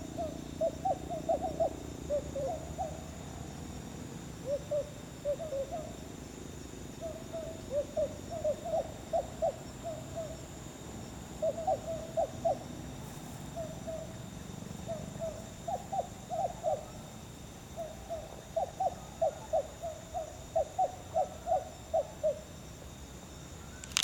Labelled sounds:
Timor Boobook (Ninox fusca)
- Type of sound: call